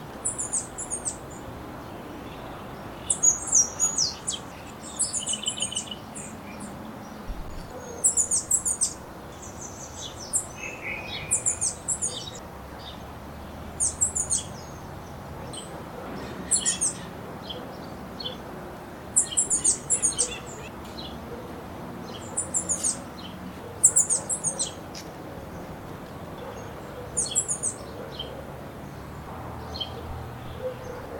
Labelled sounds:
Orange-headed Tanager (Thlypopsis sordida)
- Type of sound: song
- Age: adult
- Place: Resende, Rio de Janeiro, Brazil
- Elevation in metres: 800
- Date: 2021-09-23 6:43